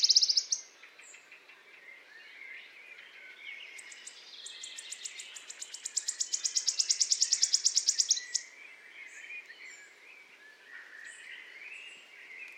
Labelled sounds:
Wood Warbler (Phylloscopus sibilatrix)
- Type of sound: song